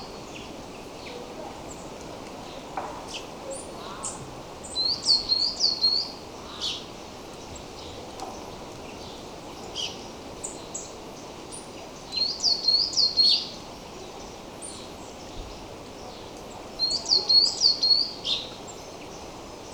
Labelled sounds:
Coal Tit (Periparus ater)
- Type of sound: song